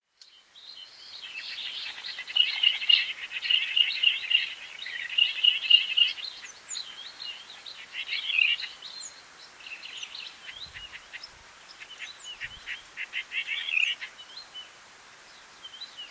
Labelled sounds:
Cape Batis (Batis capensis)
- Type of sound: call, song
- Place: Ndlambe Local Municipality (near Emabaleni), Western District, Eastern Cape, South Africa
- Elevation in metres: 170
- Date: 2022-05-02 09:32
- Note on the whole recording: Small group calling from various spots in riverine bush